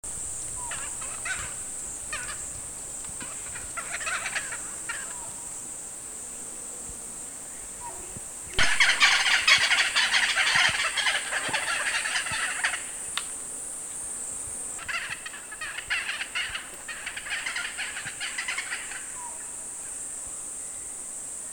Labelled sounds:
Black-headed Woodpecker (Picus erythropygius)
- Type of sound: call
- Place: Mae Ping National Park, Li District, Lamphun, Thailand
- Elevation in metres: 550
- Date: 2014-03-08 17:00